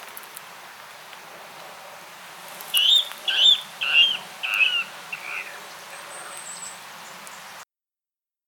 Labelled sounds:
Water Rail (Rallus aquaticus)
- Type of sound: call
- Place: Unstead Sewage Farm, United Kingdom
- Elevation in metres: 40
- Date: 2019-11-22 08:35